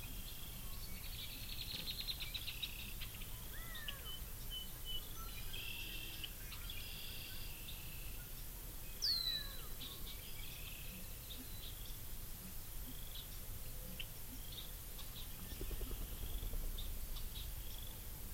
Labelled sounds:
Redhead (Aythya americana)